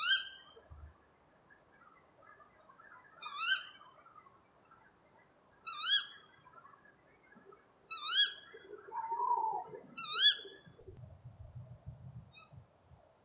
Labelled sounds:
Tawny Owl (Strix aluco)